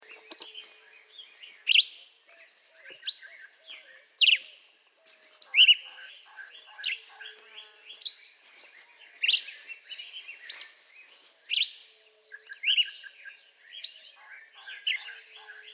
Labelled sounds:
Yellow-green Vireo (Vireo flavoviridis)
- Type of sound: song
- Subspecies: hypoleucus
- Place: Arroyo La Aduana, Álamos, Sonora, Mexico
- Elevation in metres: 500
- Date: 2019-07-23 05:59
- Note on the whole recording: individual no 1 recorded on this date; noisy herd of animals went by; in 5-8 m saplings